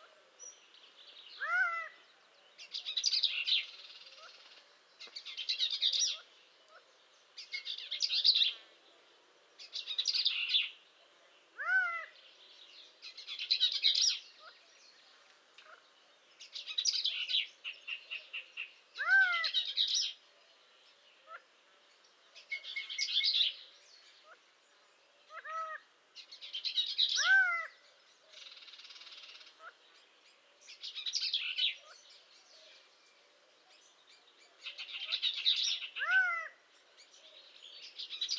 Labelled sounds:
Gambel's Quail (Callipepla gambelii)